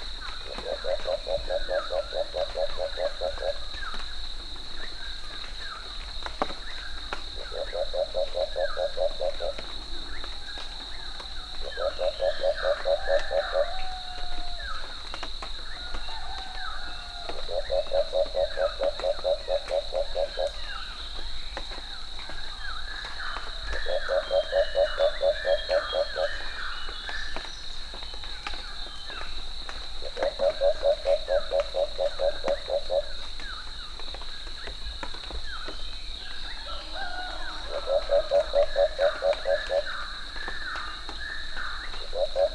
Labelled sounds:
Alor Boobook (Ninox plesseni)
- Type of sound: song